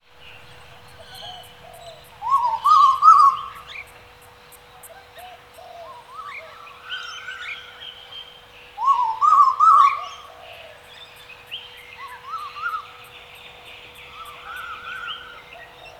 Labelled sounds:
Pacific Koel (Eudynamys orientalis)
- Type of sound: call
- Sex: male
- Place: Earlwood, Canterbury City Council, New South Wales, Australia
- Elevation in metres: 0
- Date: 2016-12-11 09:00
- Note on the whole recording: Some filtering used to reduce traffic noise